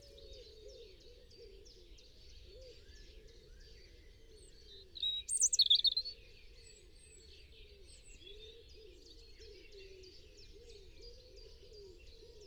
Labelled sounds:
European Robin (Erithacus rubecula)
- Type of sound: song